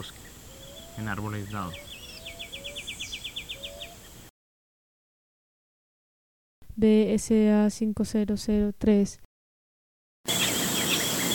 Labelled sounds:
White-winged Becard (Pachyramphus polychopterus)